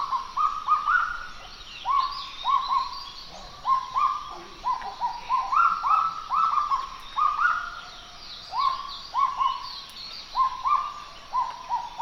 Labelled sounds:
Kagu (Rhynochetos jubatus)
- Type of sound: song